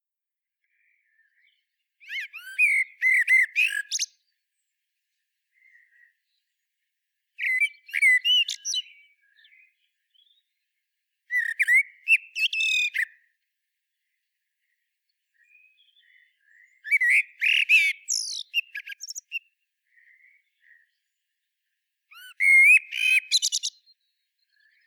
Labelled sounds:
Common Blackbird (Turdus merula)
- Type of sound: song
- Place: Essen-Werden, Ruhrgebiet, Nordrhein-Westfalen, Germany
- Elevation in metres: 110
- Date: 2017-03-11 05:03